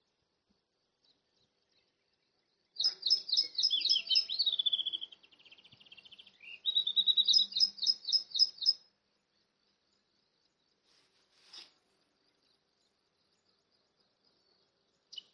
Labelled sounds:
Yellow-eyed Babbler (Chrysomma sinense)